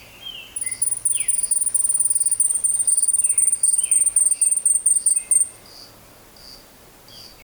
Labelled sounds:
Gilded Sapphire (Hylocharis chrysura)
- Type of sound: song
- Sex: male
- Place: Campo Mourão, Paraná, Brazil
- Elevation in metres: 650
- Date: 2014-10-01 17:30